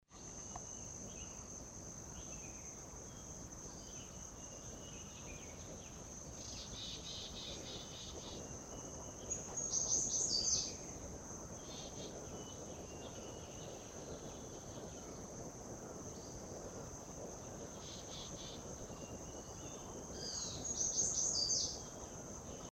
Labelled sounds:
White-bellied Erpornis (Erpornis zantholeuca)
- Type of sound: call, song
- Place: Tashiding, West Sikkim, India
- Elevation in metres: 1400
- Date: 2017-05-27 11:27